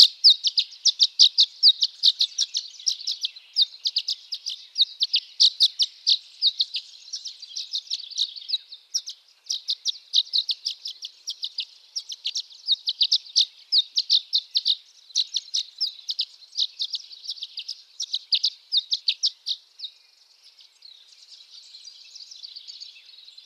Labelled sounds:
Violet-green Swallow (Tachycineta thalassina)
- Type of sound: dawn song